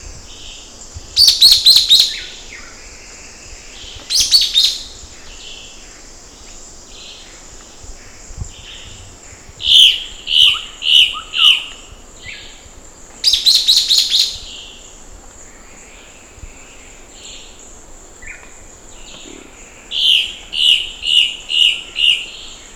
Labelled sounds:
Black-billed Scythebill (Campylorhamphus falcularius)
- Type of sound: call, song
- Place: Paraty, Rio de Janeiro, Brazil
- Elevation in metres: 1100
- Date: 2016-12-19 07:00